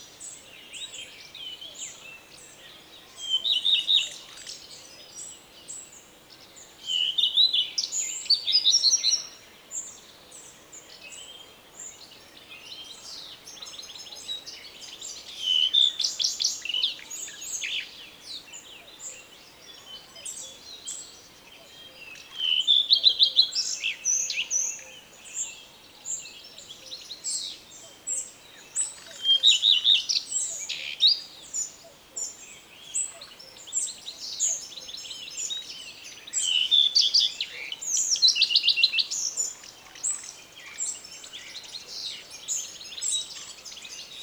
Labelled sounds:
Common Redstart (Phoenicurus phoenicurus)
- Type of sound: song